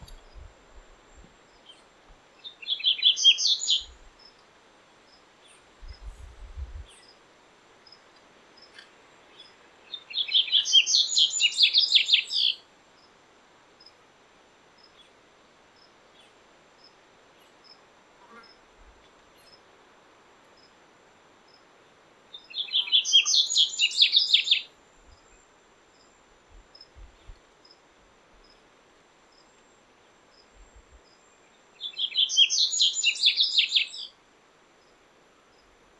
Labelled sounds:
Double-collared Seedeater (Sporophila caerulescens)
- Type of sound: song
- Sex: male
- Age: adult
- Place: Florida, Departamento de Santa Cruz, Bolivia
- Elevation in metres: 1800
- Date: 2021-03-11 11:54